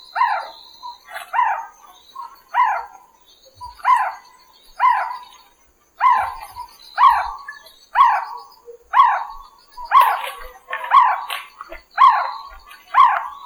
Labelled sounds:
Glittering Kingfisher (Caridonax fulgidus)